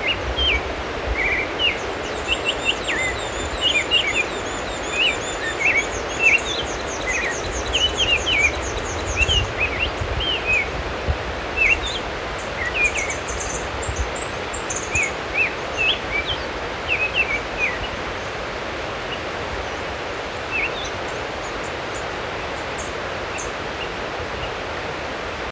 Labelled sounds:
Chestnut-bellied Thrush (Turdus fulviventris)
- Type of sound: song